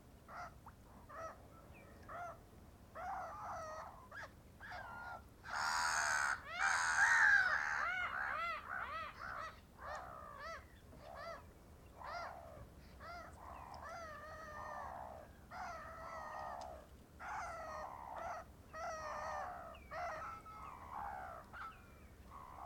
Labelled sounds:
Black-headed Gull (Chroicocephalus ridibundus)
- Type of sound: call